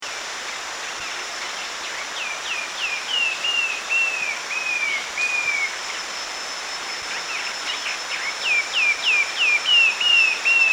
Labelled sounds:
Short-tailed Babbler (Pellorneum malaccense)
- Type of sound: song
- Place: Danum Valley, Sabah, Borneo, Malaysia
- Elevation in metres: 240